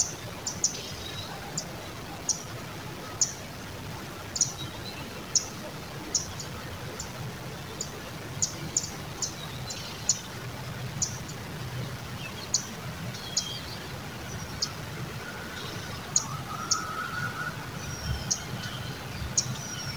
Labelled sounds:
Pale-billed Flowerpecker (Dicaeum erythrorhynchos)
- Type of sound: call